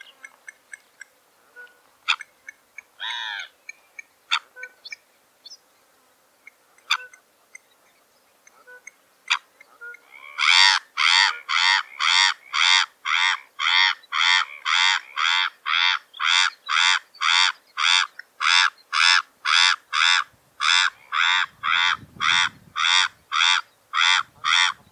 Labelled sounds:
Grey-headed Gull (Chroicocephalus cirrocephalus)
- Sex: female, male
- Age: adult
- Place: City of Matlosana, Southern DC, North West, South Africa
- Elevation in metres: 1400
- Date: 2020-09-19 09:30
- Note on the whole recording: First short calls are from female perched on pole in dam. Male landed on her to mate. Then both birds made raucous call. The male made the short calls again as he flew off. It was very windy